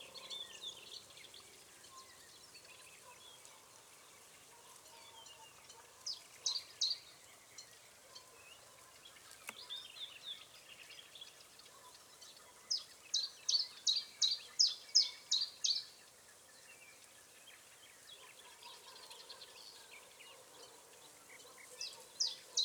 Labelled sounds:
Common Chiffchaff (Phylloscopus collybita)
- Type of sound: song